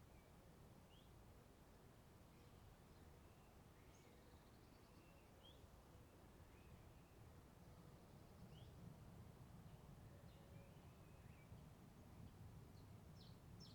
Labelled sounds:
Common Chiffchaff (Phylloscopus collybita)